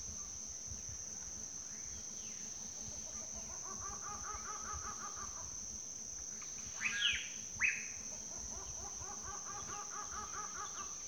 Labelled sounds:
Melodious Blackbird (Dives dives)
- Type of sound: song